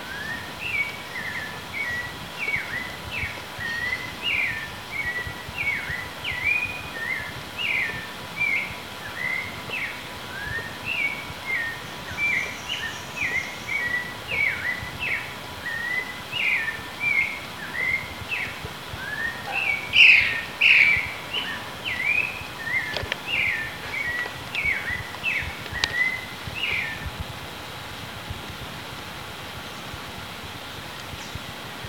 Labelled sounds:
Clay-colored Thrush (Turdus grayi)
- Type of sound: song